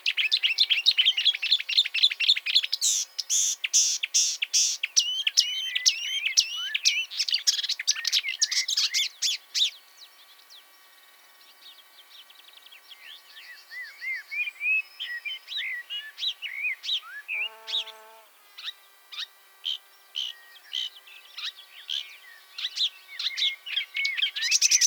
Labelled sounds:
Marsh Warbler (Acrocephalus palustris)